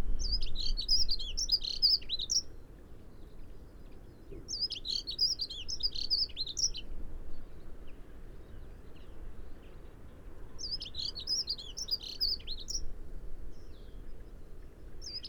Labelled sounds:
Dunnock (Prunella modularis)
- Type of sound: song